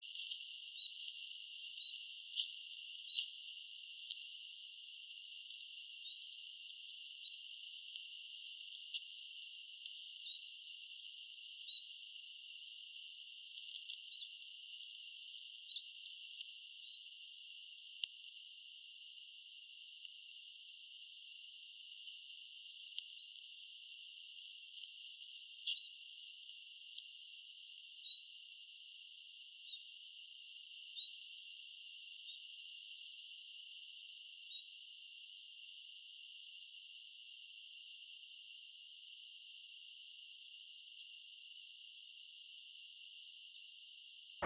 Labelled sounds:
Common Chiffchaff (Phylloscopus collybita)
- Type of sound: call
- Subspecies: tristis
- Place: Cheboksary, gorod Cheboksary, Республика Чувашская - Чувашия, Russian Federation
- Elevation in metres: 190
- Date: 2014-10-29 11:30